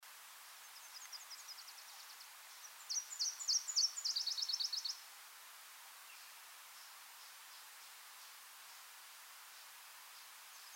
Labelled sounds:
Nashville Warbler (Leiothlypis ruficapilla)
- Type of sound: song
- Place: Lumberman's Monument, Iosco County, Michigan, United States
- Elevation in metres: 260
- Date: 2016-05-22 11:00
- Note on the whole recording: Editing: High-pass filter, cutoff frequency 1kHz, some amplification Equipment: Olympus WS-822 digital recorder with Audio-technica ATR 6550 shotgun